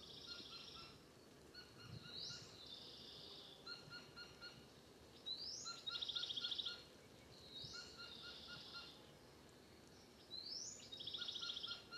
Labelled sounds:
Gila Woodpecker (Melanerpes uropygialis)